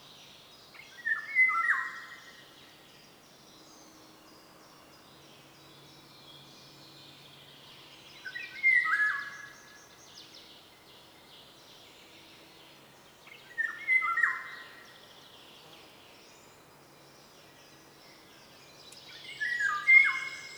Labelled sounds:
Eurasian Golden Oriole (Oriolus oriolus)
- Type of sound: song